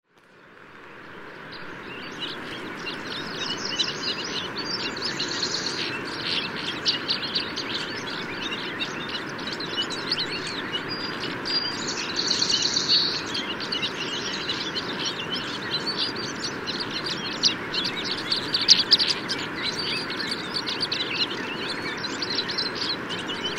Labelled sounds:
Red Crossbill (Loxia curvirostra)
- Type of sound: call, song
- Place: Oceanside, Tillamook, Tillamook County, Oregon, United States
- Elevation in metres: 160
- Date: 2013-06-04 10:36
- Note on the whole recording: Calls, chatter and song fragments of a flock of about 40 red crossbills settling in top strata of coastal forest. Warm and calm day. Low frequencies filtered to reduce the roar of the nearby sea. Recording equipment: Telinga pro 7 Dat mic, Sound devices 702